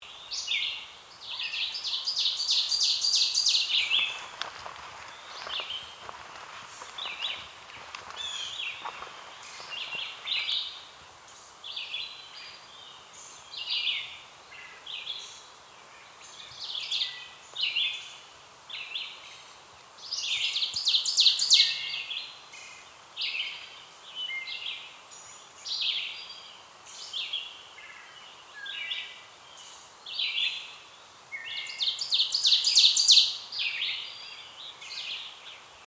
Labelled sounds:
Ovenbird (Seiurus aurocapilla)
- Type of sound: song
- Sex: male
- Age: adult
- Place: Stephens State Forest - Thousand Acre Unit, Monroe County, Iowa, United States
- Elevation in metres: 300
- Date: 2023-07-15 06:30
- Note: About 20m away in deciduous forest